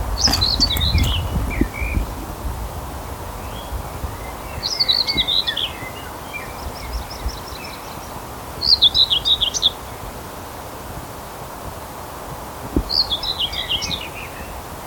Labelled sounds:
Common Whitethroat (Curruca communis)
- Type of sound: song
- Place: Promenaden Ljungheden (near Gothenburg), Mölndal Municipality, Västra Götalands län, Sweden
- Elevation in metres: 100
- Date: 2021-06-16 12:30